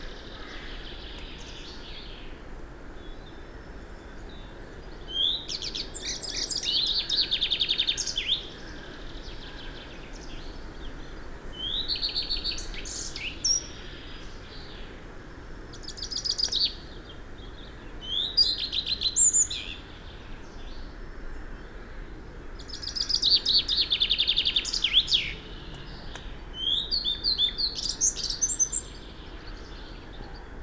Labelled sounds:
Common Redstart (Phoenicurus phoenicurus)
- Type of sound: song